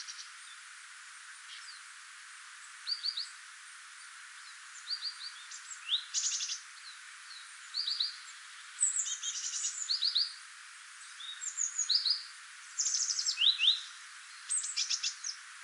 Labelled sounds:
Great Tit (Parus major)
- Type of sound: call